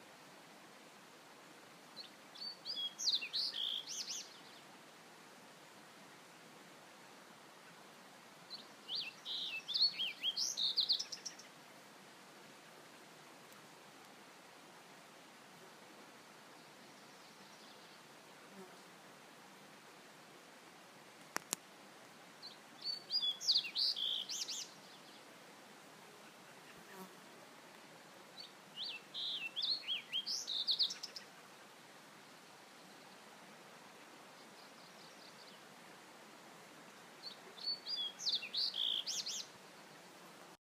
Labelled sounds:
Slate-colored Fox Sparrow (Passerella schistacea)
- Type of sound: small stream heard flowing in background as well as flies buzzing by the m